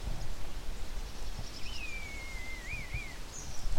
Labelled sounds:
Red Kite (Milvus milvus)
- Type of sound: flight call
- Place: Great Britain, Hertfordshire, England, United Kingdom
- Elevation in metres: 160
- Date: 2021-01-09 10:37